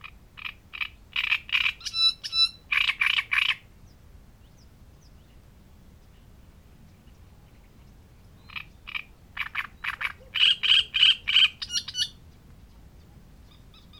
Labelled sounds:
Great Reed Warbler (Acrocephalus arundinaceus)
- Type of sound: song